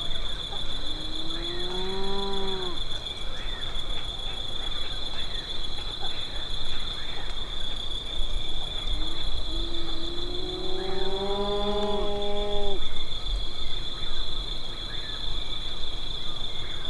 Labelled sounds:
Rufescent Tiger Heron (Tigrisoma lineatum)
- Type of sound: moan